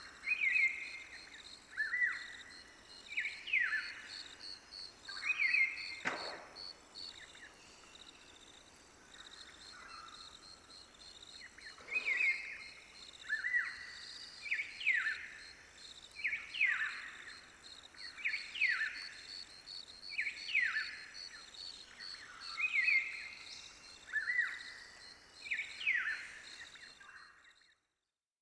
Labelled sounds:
Black-faced Monarch (Monarcha melanopsis)
- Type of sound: song